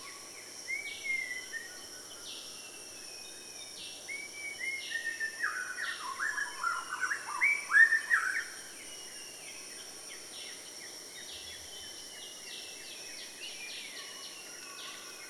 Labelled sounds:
White-crowned Shama (Copsychus stricklandii)
- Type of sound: song